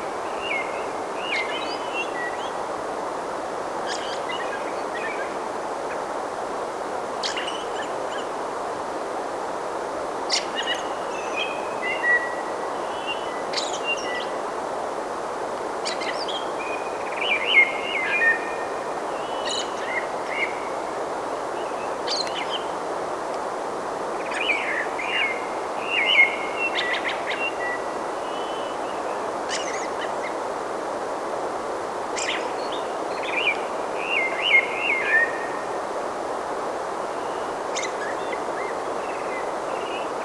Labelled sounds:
Dusky Thrush (Turdus eunomus)
- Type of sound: song